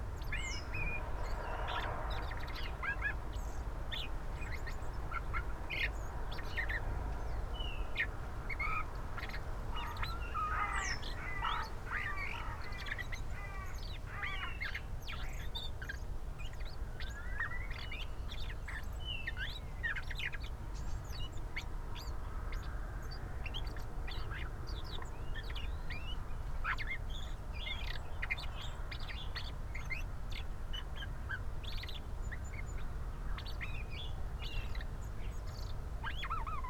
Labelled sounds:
Common Blackbird (Turdus merula)
- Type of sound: subsong